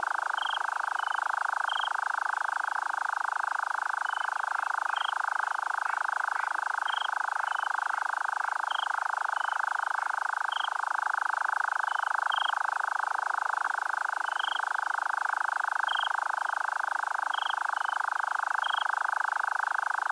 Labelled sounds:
Rufous-cheeked Nightjar (Caprimulgus rufigena)
- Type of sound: call